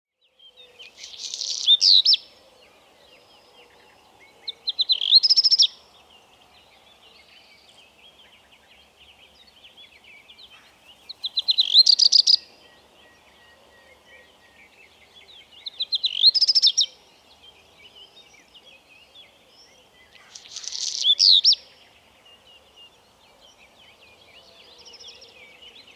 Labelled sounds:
Black Redstart (Phoenicurus ochruros)
- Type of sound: song
- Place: Cordes-sur-Ciel, Tarn, Occitanie, France
- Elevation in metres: 280
- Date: 2022-06-02 06:35
- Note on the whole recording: High-pass filtered. fr2 + pro mini parabolic + pluggy em272